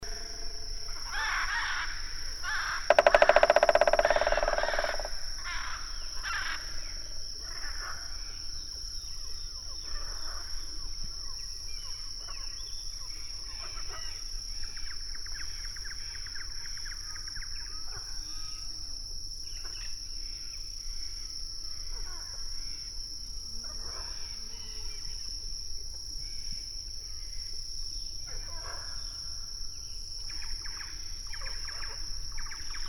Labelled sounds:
Lineated Woodpecker (Dryocopus lineatus)
- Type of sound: drumming
- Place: Aquidauana, MS. Fazenda Aguapé, Brazil
- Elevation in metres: 130
- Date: 2004-07-16 06:33
- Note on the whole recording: Rough pasture, with many low bacuri palms, beside gallery woodland along a 'bahia' - a male in foreground and two other birds drumming in the distance